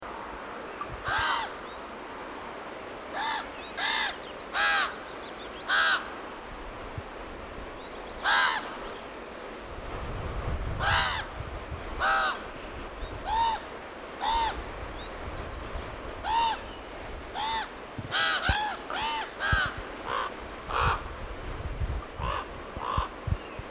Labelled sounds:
Northern Raven (Corvus corax)
- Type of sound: call
- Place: Laukvik, Lofoten, Nordland, Norway
- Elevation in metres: 5
- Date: 2010-06-23 17:00
- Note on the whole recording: one adults and two fledged young